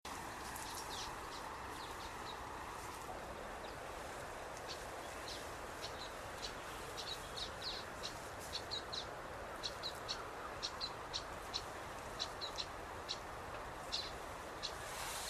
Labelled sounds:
Common Waxbill (Estrilda astrild)
- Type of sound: call
- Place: Arda Beach (near Afife), Viana do Castelo, Viana do Castelo, Portugal
- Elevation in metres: 0
- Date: 2018-08-11 10:24